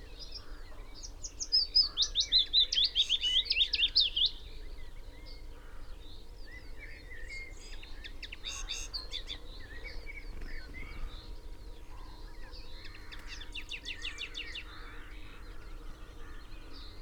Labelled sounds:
Willow Warbler (Phylloscopus trochilus)
- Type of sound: song